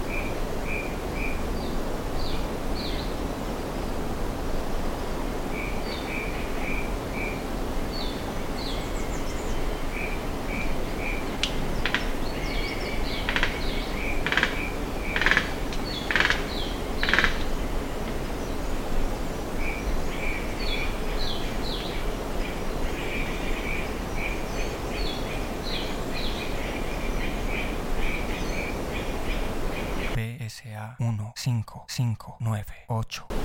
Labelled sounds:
Black-billed Mountain Toucan (Andigena nigrirostris)
- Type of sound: mecánico
- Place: PNN Chingaza, San Fransisco, La Calera, Cundinamarca, Colombia
- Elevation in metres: 2970
- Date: 2003-11-20